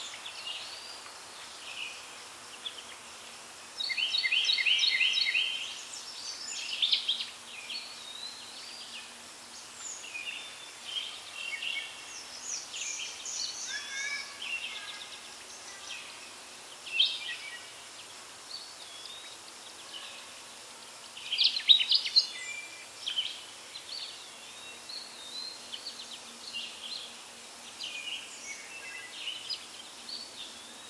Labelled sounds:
Connecticut Warbler (Oporornis agilis)
- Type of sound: song